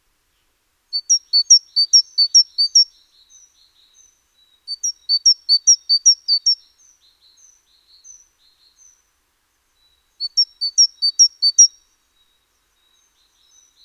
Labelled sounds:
Great Tit (Parus major)
- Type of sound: song